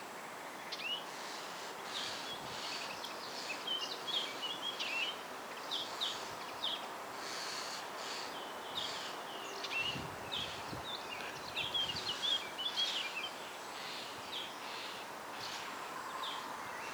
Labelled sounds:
Eurasian Blackcap (Sylvia atricapilla)
- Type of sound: song